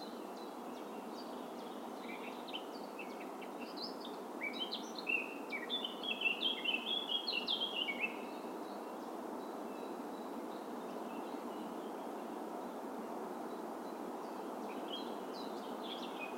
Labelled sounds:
Eurasian Blackcap (Sylvia atricapilla)
- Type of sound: song